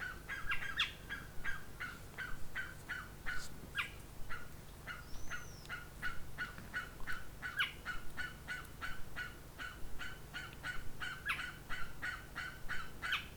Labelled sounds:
Andean Guan (Penelope montagnii)